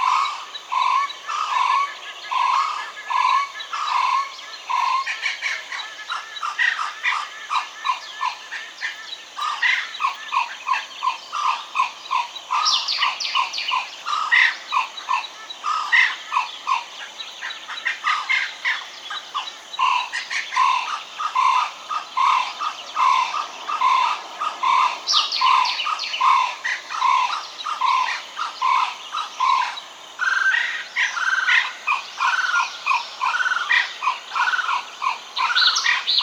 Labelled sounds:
Blue-winged Kookaburra (Dacelo leachii)
- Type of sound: song